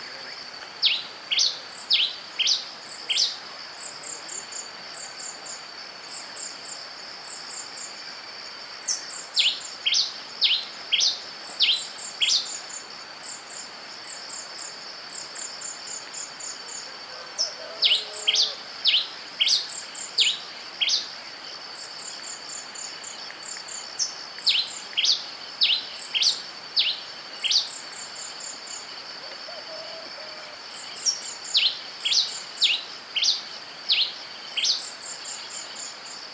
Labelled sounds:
Grey Pileated Finch (Coryphospingus pileatus)
- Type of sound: song
- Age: adult
- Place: Monte Alegre, Comunidade Tinguizal Kalunga, Goiás, Brazil
- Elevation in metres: 460
- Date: 2023-03-25 6:08
- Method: in the hand